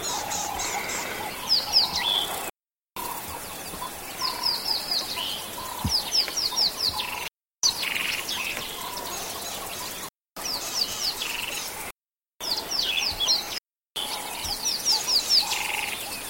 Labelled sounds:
Rattling Cisticola (Cisticola chiniana)
- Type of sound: song
- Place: Hwange, Matabeleland North Province, Zimbabwe
- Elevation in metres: 1000
- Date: 2016-12-18 08:00
- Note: This is an extract from XC350887 and was NOT recorded by Ulf Elman. The recordist is Derek Solomon. What Cisticola (?) is heard in the recording? Derek Solomon has now identified it as rattling cisticola (Cisticola chiniana) and the recordist name has been changed to Derek Solomon with the recordist's permission